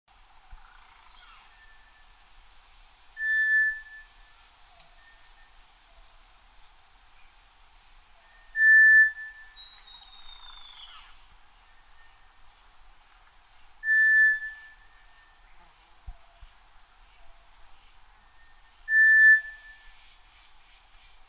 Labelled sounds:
Cinereous Tinamou (Crypturellus cinereus)
- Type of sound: song
- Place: Amazonia Lodge, Alto Madre de Dios, Peru
- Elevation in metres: 550
- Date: 2011-11-06 12:30